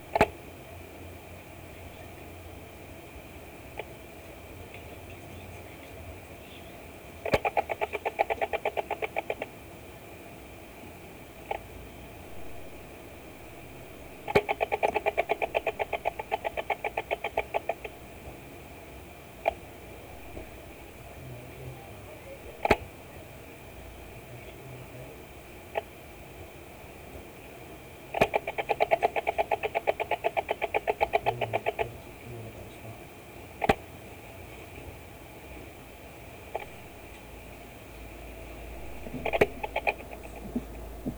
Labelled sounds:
Poecilimon martinae